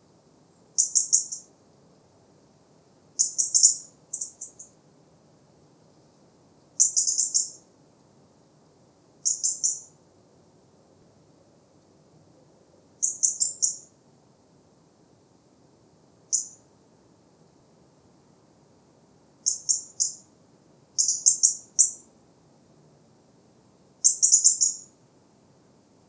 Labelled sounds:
European Robin (Erithacus rubecula)
- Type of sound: call